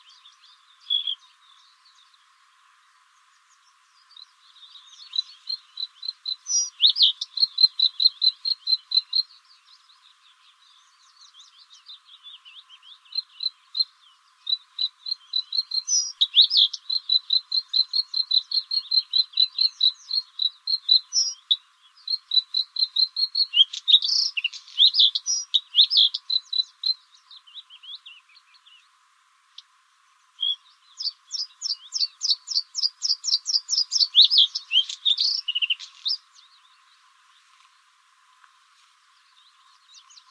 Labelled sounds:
Bluethroat (Luscinia svecica)
- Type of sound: song